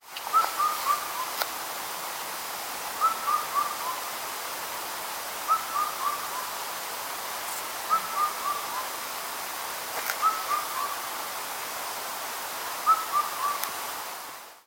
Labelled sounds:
Indian Cuckoo (Cuculus micropterus)
- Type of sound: song
- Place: Gung Dong, Daejeon, South Korea
- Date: 2011-05-28 07:21